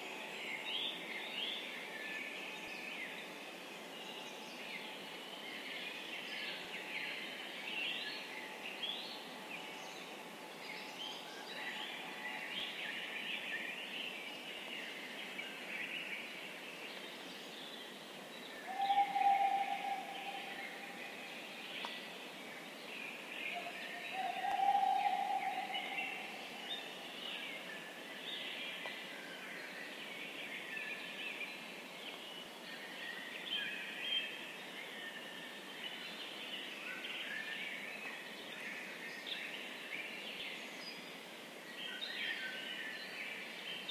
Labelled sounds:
Tawny Owl (Strix aluco)
- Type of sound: song